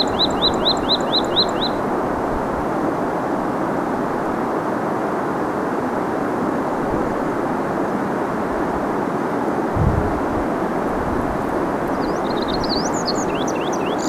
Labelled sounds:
Olive-backed Pipit (Anthus hodgsoni)
- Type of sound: song